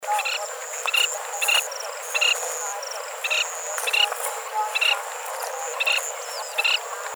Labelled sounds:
Oriental Pratincole (Glareola maldivarum)
- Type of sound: flight call
- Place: Ang Trapeang Thmaw, Cambodia
- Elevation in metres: 20
- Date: 2013-03-14 07:20
- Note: This track has been filtered and edited (replaced a few sections between calls, but of same length) because of disturbance [The correct English spelling for this site might be Ang Tropeang Thmor]